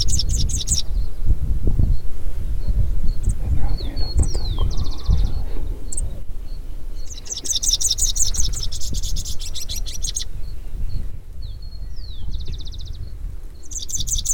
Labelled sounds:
Greater Yellow Finch (Sicalis auriventris)
- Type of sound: song